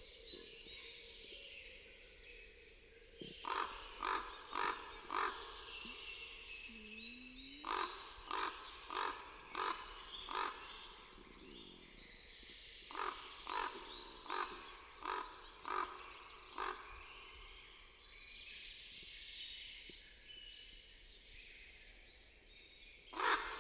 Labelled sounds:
Northern Raven (Corvus corax)
- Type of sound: call